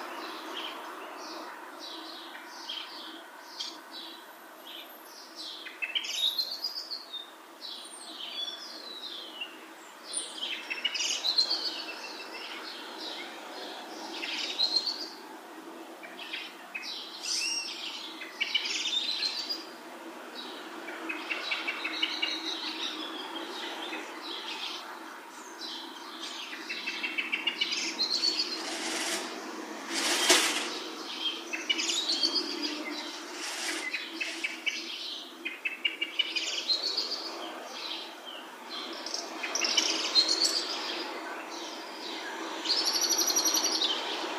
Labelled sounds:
Common Blackbird (Turdus merula)
- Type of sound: call